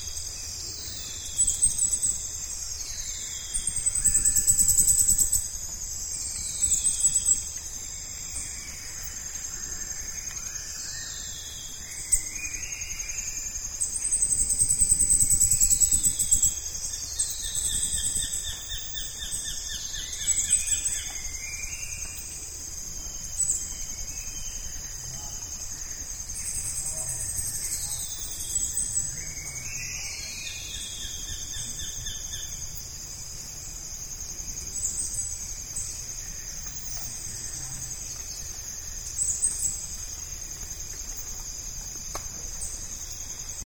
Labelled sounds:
Black Sunbird (Leptocoma aspasia)
- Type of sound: song
- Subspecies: porphyrolaema
- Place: Palau Batudaka, Togian Islands, nr Taningkola, Indonesia
- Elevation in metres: 80
- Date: 2011-06-22 11:30